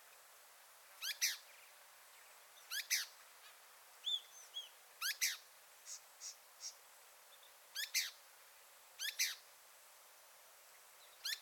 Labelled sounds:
Pale-breasted Spinetail (Synallaxis albescens)
- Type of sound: song